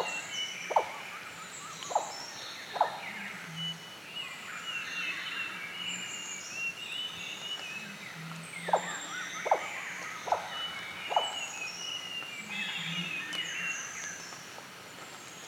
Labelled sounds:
Cinnabar Boobook (Ninox ios)
- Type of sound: song